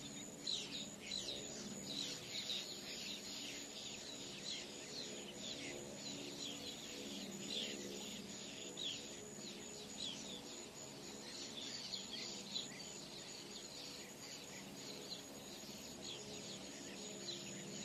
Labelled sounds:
Whiskered Tern (Chlidonias hybrida)